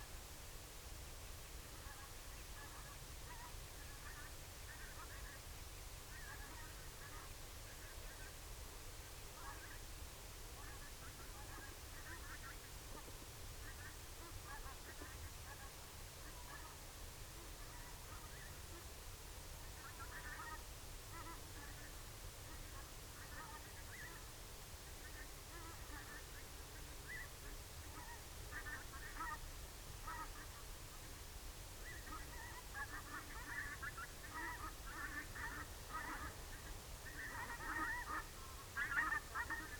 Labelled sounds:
Pink-footed Goose (Anser brachyrhynchus)
- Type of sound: nocturnal flight call
- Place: Tjele, Viborg Municipality, Central Denmark Region, Denmark
- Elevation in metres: 10
- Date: 2022-10-19 01:00
- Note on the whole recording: Another flock one hour after the first one